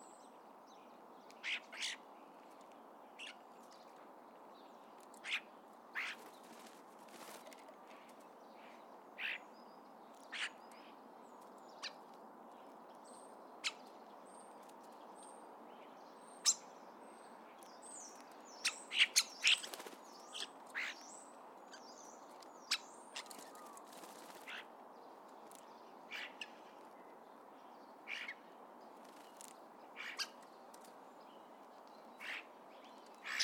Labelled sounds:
Common Starling (Sturnus vulgaris)
- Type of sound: call